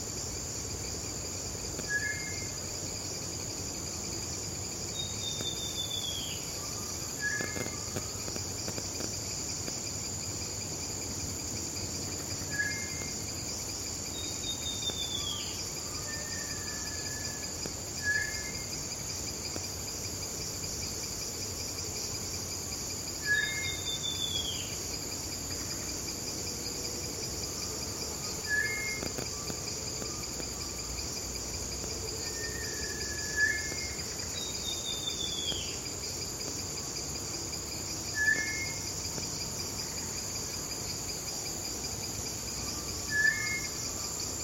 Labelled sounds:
Sunbittern (Eurypyga helias)
- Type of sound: song
- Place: Parque Zoobotânico da Universidade Federal do Acre, Brazil
- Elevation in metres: 160
- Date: 2018-12-14 16:03
- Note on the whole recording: Thanks to Niels Krabbe for helping me identify this song